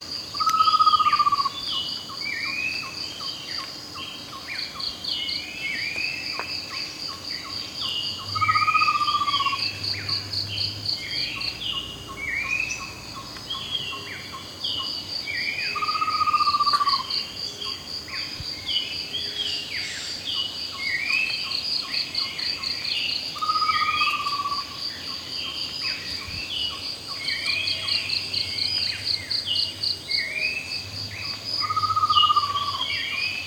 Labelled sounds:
Grey-cheeked Tit-Babbler (Mixornis flavicollis)
- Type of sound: call
- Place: Carita, West Java, Indonesia
- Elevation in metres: 150
- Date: 2009-08-25